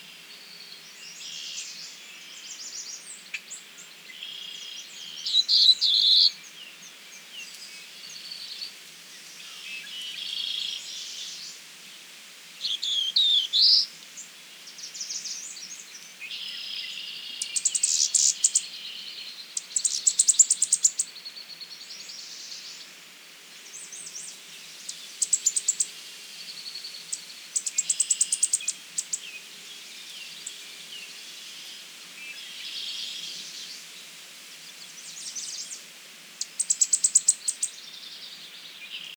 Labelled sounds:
Black-throated Blue Warbler (Setophaga caerulescens)
- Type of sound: song